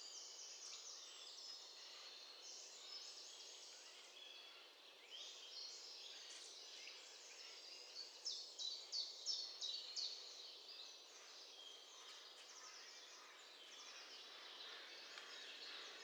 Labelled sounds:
European Green Woodpecker (Picus viridis)
- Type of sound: song